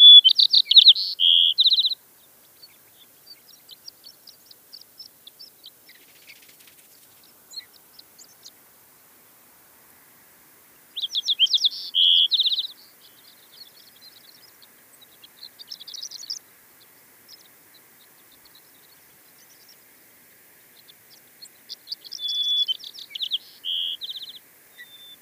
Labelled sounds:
White-crowned Sparrow (Zonotrichia leucophrys)